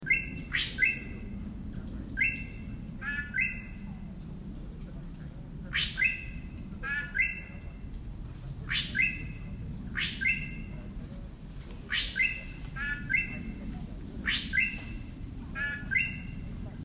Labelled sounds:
Greater Racket-tailed Drongo (Dicrurus paradiseus)
- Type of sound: call
- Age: adult
- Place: Macritchie Petai Trail (near Singapore), Singapore
- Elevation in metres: 20
- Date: 2021-11-26 18:00